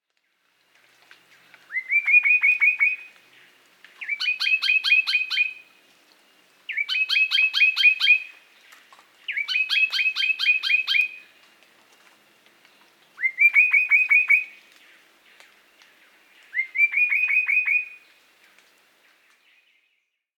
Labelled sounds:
Mountain Mouse-warbler (Origma robusta)
- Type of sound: song
- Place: near Kumul Lodge, Enga province, Papua New Guinea
- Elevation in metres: 2400
- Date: 2012-07-24 08:30
- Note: A few song phrases here seem to include duet